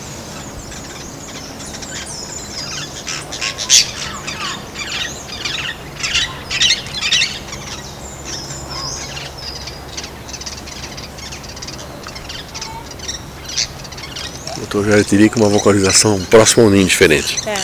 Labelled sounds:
Plain Parakeet (Brotogeris tirica)
- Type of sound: song
- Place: Instituto Butantan, São Paulo city, São Paulo State, Brazil
- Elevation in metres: 750
- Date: 2012-09-02